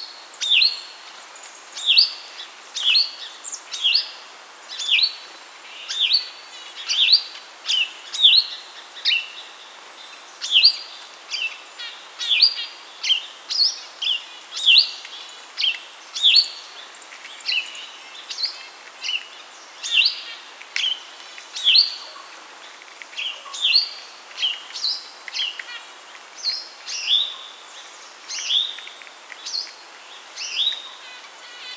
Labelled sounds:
Hutton's Vireo (Vireo huttoni)
- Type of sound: song